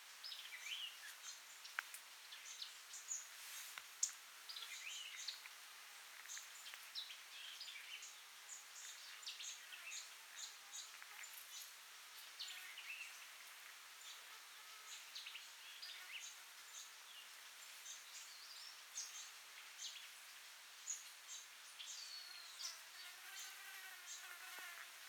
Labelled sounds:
White-eyed Vireo (Vireo griseus)